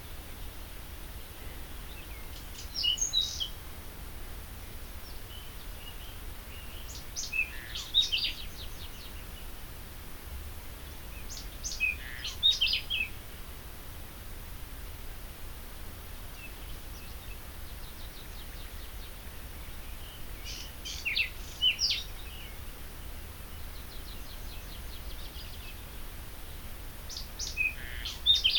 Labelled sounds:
Whinchat (Saxicola rubetra)
- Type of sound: song
- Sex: male
- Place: Trento, Trentino, Trentino-Alto Adige, Italy
- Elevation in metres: 1600
- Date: 2021-06-14 06:00